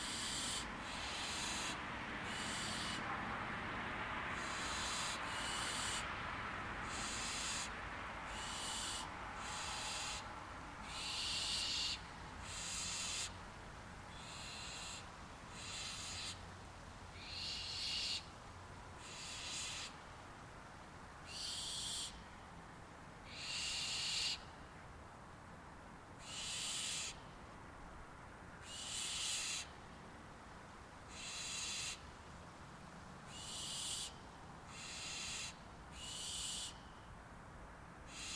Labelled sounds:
Western Barn Owl (Tyto alba)